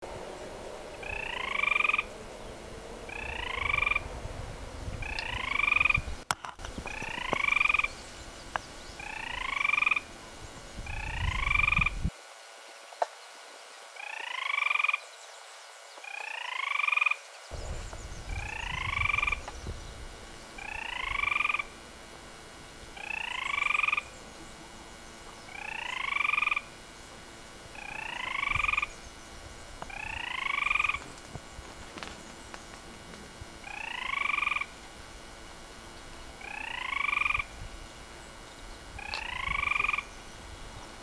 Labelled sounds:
Pale-bellied Tapaculo (Scytalopus griseicollis)
- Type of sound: song
- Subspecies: infasciatus
- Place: Serra Guadalupe above Bogota, Colombia
- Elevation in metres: 3100
- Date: 2010-01-19 11:00